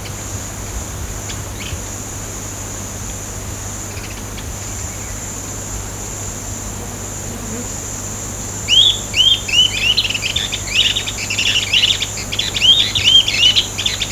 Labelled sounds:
Yungas Tyrannulet (Phyllomyias weedeni)
- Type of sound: song